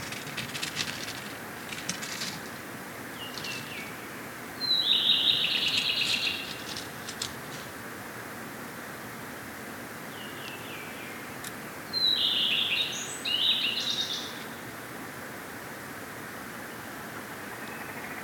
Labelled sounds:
Common Redstart (Phoenicurus phoenicurus)
- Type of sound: song